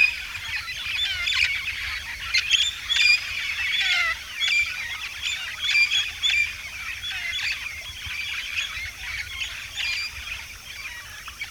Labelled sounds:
Red-lored Amazon (Amazona autumnalis)
- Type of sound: call